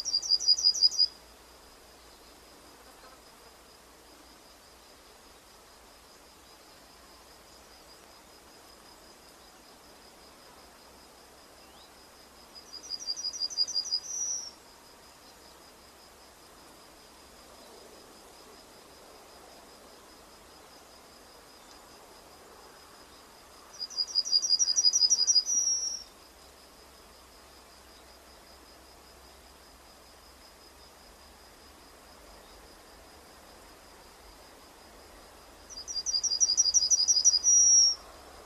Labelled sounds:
Yellowhammer (Emberiza citrinella)
- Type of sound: song